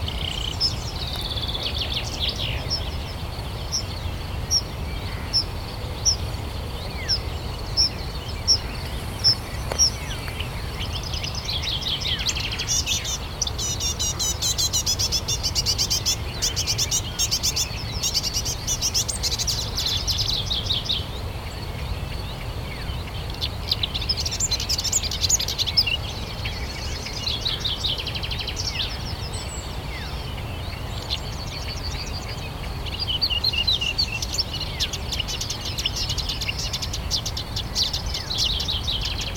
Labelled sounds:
Marsh Warbler (Acrocephalus palustris)
- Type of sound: song